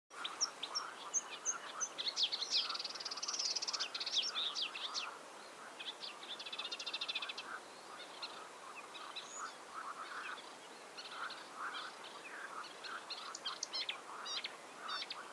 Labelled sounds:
Marsh Warbler (Acrocephalus palustris)
- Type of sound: song
- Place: near Jagłowo, Gmina Suchowola, Sokółka County, podlaskie, Poland
- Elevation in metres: 110
- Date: 2022-06-05 17:00
- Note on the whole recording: river with dense bushes, wet meadow